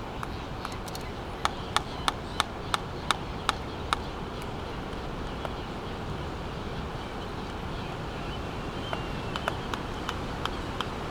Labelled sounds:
Laysan Albatross (Phoebastria immutabilis)
- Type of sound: display